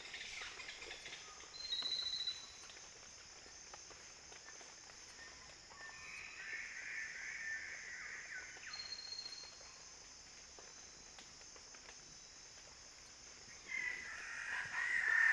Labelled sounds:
Standardwing (Semioptera wallacii)
- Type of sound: song